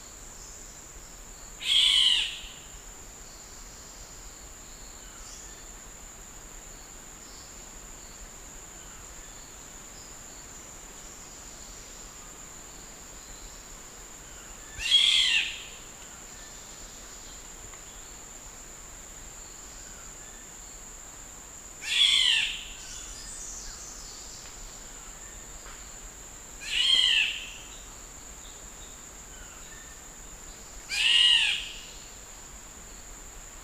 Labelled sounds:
Sao Tome Oriole (Oriolus crassirostris)
- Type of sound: call
- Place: Monte Carmo, Sao Tome
- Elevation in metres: 130
- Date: 2016-08-12 10:00